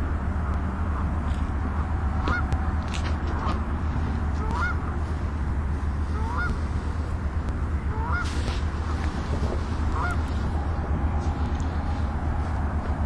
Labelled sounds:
Canada Goose (Branta canadensis)
- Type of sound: call